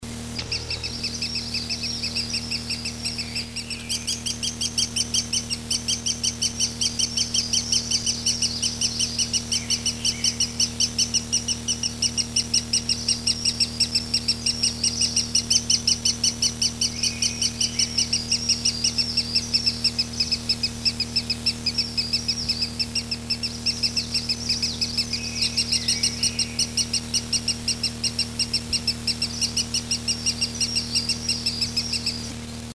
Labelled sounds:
Great Spotted Woodpecker (Dendrocopos major)
- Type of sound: alarm call, begging call
- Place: Irkutsky District, Irkutskaya oblast', Russian Federation
- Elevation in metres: 550
- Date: 1991-06-29 18:00